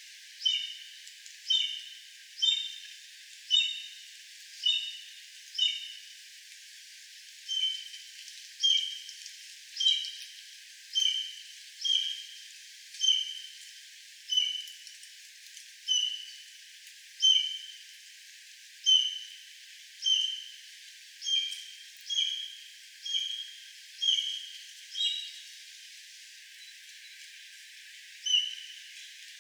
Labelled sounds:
Black-and-white Hawk-Eagle (Spizaetus melanoleucus)
- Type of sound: song